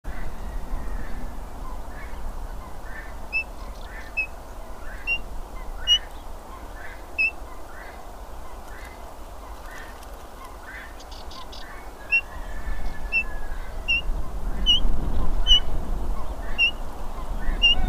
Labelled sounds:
Black-winged Kite (Elanus caeruleus)
- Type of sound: call, flight call
- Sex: female, male
- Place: espartinas, sevilla, andalucía, Spain
- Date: 2017-01-07